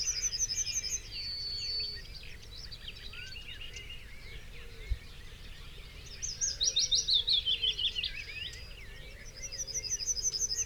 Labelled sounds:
Willow Warbler (Phylloscopus trochilus)
- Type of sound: song